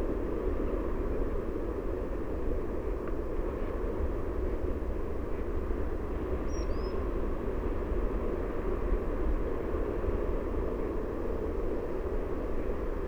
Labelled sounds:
Common Sandpiper (Actitis hypoleucos)
- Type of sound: call, flight call, nocturnal flight call
- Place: Tacumshin Lake (East End), County Wexford, Ireland
- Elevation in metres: 0
- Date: 2023-08-05 01:30